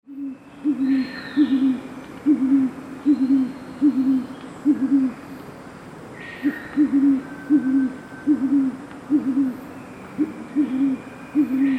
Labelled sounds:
Zoe's Imperial Pigeon (Ducula zoeae)
- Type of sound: song
- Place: Wario-Wogamush Plains, East Sepik Province, Papua New Guinea
- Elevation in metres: 60
- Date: 2011-03-02 08:25